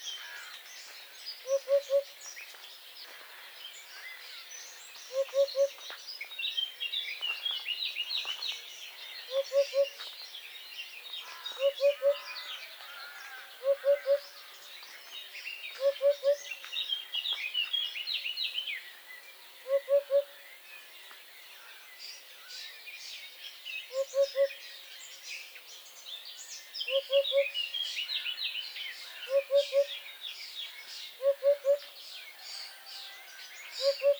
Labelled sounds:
Eurasian Hoopoe (Upupa epops)